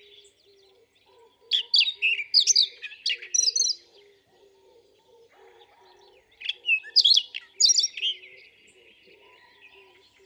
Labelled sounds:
Siberian Rubythroat (Calliope calliope)
- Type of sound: song